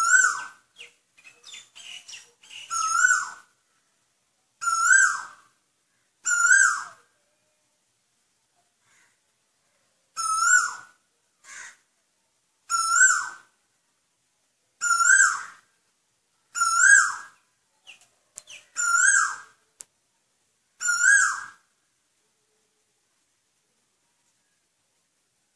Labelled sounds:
Asian Koel (Eudynamys scolopaceus)
- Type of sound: call